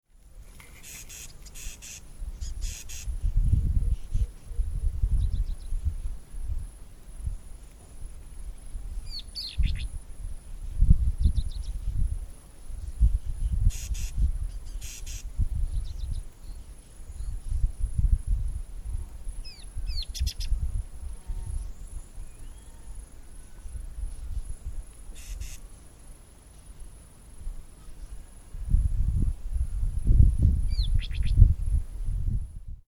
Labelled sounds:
Rattling Cisticola (Cisticola chiniana)
- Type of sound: call, song
- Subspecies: simplex
- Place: Juba, South Sudan
- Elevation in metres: 490
- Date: 2009-06-26 18:00